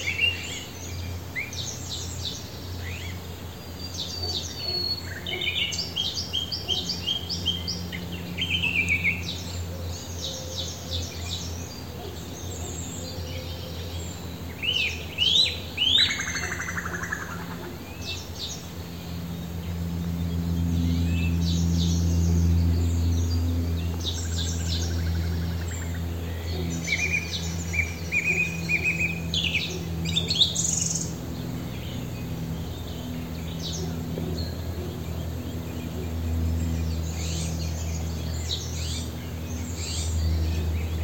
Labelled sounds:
Song Thrush (Turdus philomelos)
- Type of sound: song